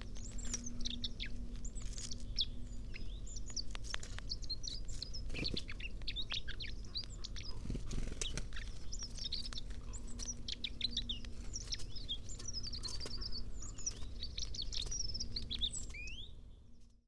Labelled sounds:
Black-throated Accentor (Prunella atrogularis)
- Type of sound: song